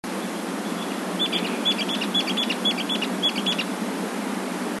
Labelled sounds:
D'Orbigny's Chat-Tyrant (Ochthoeca oenanthoides)
- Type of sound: call
- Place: Cochabamba: Cerro Kheñwa Sandora, Bolivia
- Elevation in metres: 3900
- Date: 1987-04-13